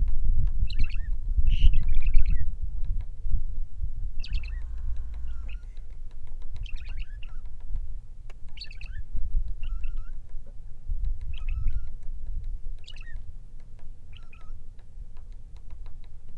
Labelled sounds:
Loggerhead Shrike (Lanius ludovicianus)
- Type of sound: song